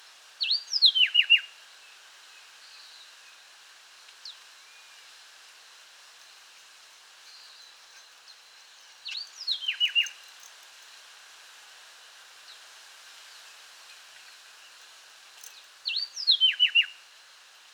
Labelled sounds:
Happy Wren (Pheugopedius felix)
- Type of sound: song
- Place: Tlalixtac de Cabrera, Tlalixtac de Cabrera, Oaxaca, Mexico
- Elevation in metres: 1600
- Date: 2022-07-03 11:12